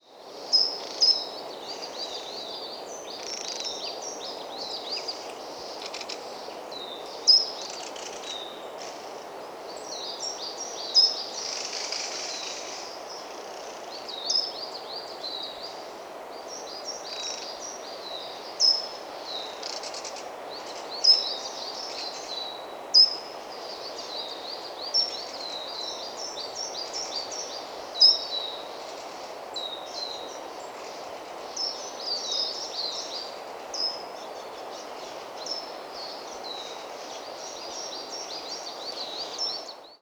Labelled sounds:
Short-toed Treecreeper (Certhia brachydactyla)
- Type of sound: call
- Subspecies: harterti
- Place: Pozantı, Adana, Turkey
- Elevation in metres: 1700
- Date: 2020-12-17 11:00